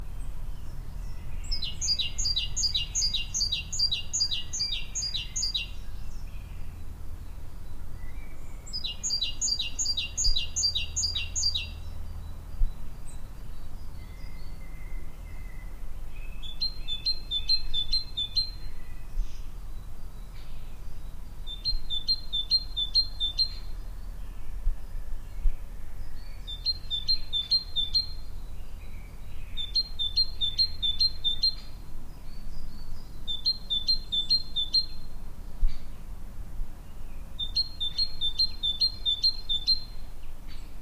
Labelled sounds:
Great Tit (Parus major)
- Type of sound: song
- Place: Corcelles-Cormondrèche, Boudry, Canton of Neuchâtel, Switzerland
- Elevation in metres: 700
- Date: 2014-02-23 16:00